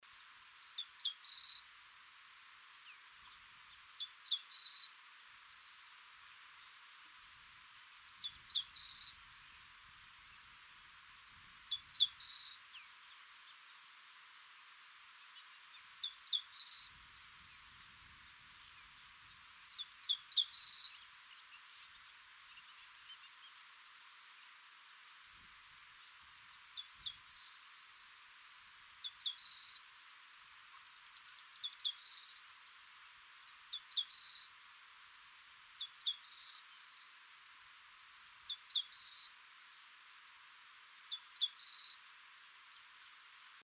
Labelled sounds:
Dickcissel (Spiza americana)
- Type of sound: song
- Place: Meyers Rd, Washtenaw County, Michigan, United States
- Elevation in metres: 300
- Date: 2016-06-13 09:00